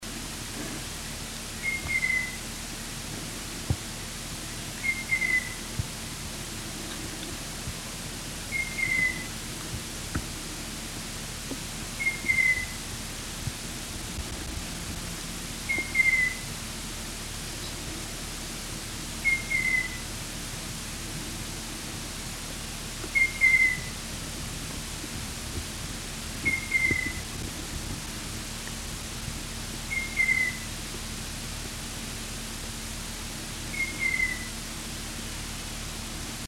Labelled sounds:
Equatorial Antpitta (Grallaria saturata)
- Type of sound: call, song
- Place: Tolima: 10 km NW Roncesvalles, Colombia
- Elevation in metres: 3000
- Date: 2001-03-04
- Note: Tape ref. B 86-99